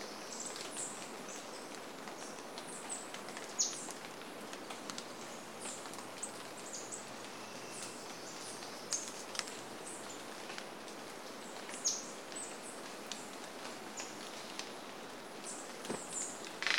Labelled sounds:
Black-billed Mountain Toucan (Andigena nigrirostris)